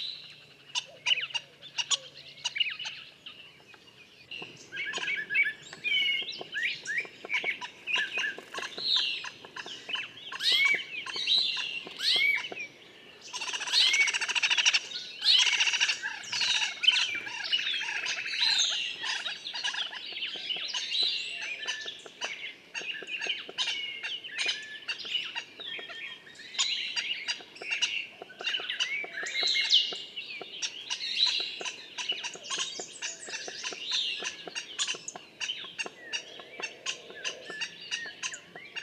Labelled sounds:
Pale-billed Woodpecker (Campephilus guatemalensis)
- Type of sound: call